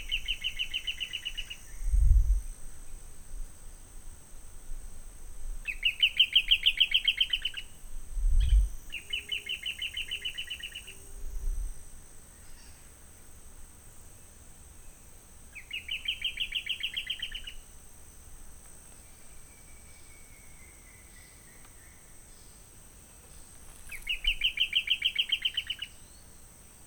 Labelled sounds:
Dusky Antbird (Cercomacroides tyrannina)
- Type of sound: song